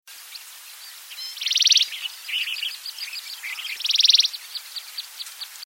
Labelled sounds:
Grey-backed Cisticola (Cisticola subruficapilla)
- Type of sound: song
- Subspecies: subruficapilla
- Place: West Coast National Park, Langebaan, South Africa
- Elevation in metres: 10
- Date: 2010-07-20 12:21